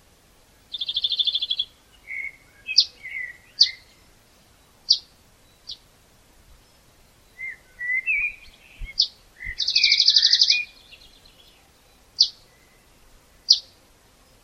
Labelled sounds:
Eastern Bonelli's Warbler (Phylloscopus orientalis)